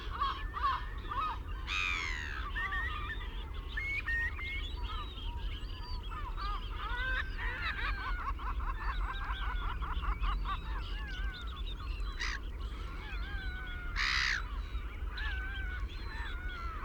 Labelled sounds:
Black-headed Gull (Chroicocephalus ridibundus)
- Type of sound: call